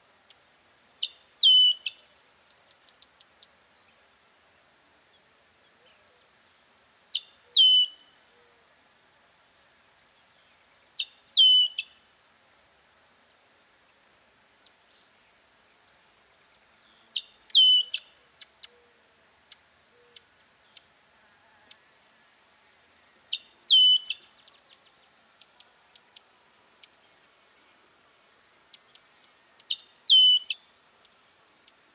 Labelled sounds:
Rufous-winged Sparrow (Peucaea carpalis)
- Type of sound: song